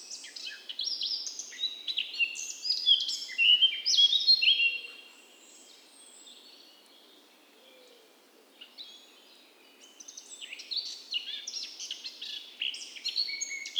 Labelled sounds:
Eurasian Blackcap (Sylvia atricapilla)